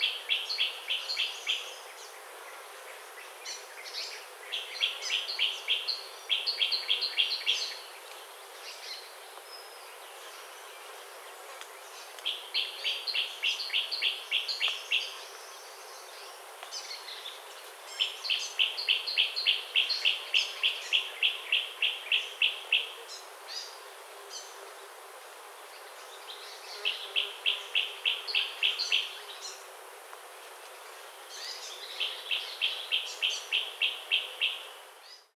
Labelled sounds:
Grey Apalis (Apalis cinerea)
- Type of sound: song